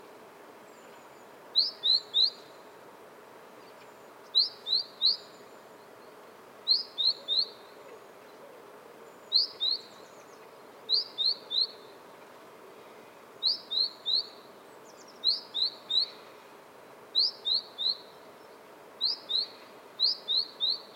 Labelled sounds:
Great Tit (Parus major)
- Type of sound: call
- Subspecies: major
- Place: IJsselstein, IJsselstein, Utrecht, Netherlands
- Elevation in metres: 0
- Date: 2020-02-15 08:45